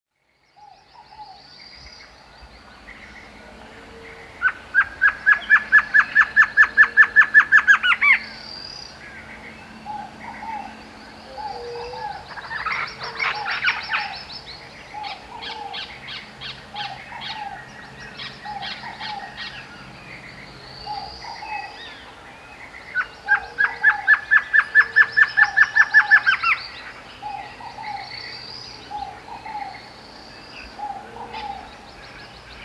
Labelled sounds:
Black-crested Antshrike (Sakesphorus canadensis)
- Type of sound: song
- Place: South of Coro, Falcon, Venezuela
- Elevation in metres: 100